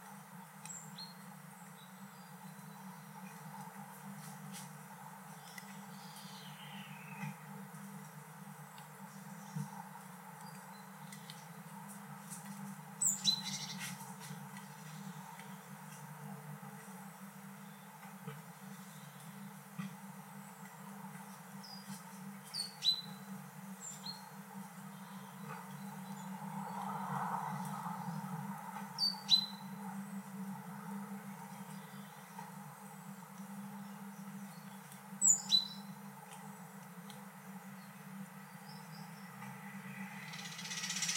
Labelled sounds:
Great Tit (Parus major)
- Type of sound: alarm call